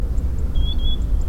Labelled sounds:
Grey-tailed Tattler (Tringa brevipes)
- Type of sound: flight call
- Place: Fuxing Township, Changhua County, Taiwan
- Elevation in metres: 0
- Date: 2014-04-19 11:08